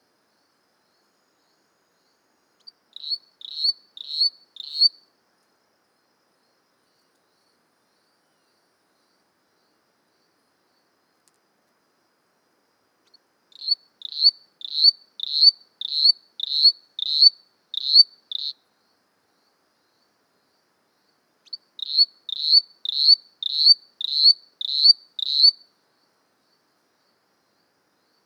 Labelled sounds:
Dalat Bush Warbler (Locustella idonea)
- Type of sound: song